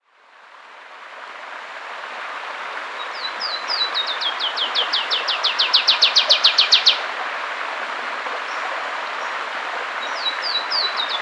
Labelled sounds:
Buff-rumped Warbler (Myiothlypis fulvicauda)
- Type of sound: song
- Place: Reserva Natural Cañon del Río Claro “ El Refugio”, Antioquia, Colombia
- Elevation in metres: 350
- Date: 2012-09-08 07:45
- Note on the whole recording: Borde de bosque..Reference:OHM100A_1226